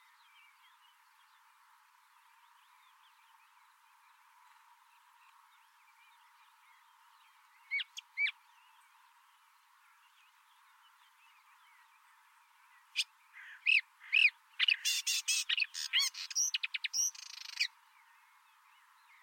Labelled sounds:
Marsh Warbler (Acrocephalus palustris)
- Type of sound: song